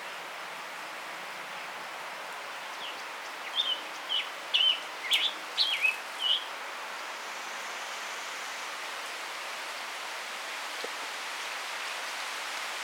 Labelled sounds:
Scarlet Tanager (Piranga olivacea)
- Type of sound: song